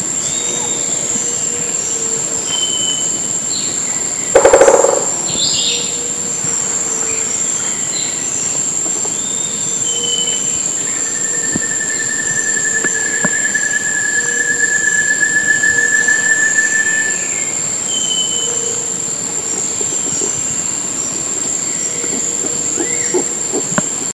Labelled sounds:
Southern Nightingale-Wren (Microcerculus marginatus)
- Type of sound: song